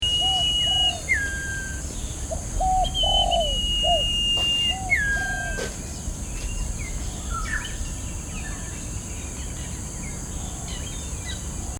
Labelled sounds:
Common Iora (Aegithina tiphia)
- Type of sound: song
- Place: Neo Tiew Lane, Singapore
- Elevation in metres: 10
- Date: 2016-12-25 08:30